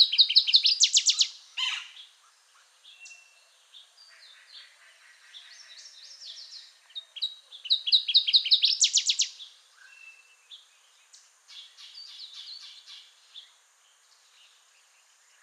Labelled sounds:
Northern Waterthrush (Parkesia noveboracensis)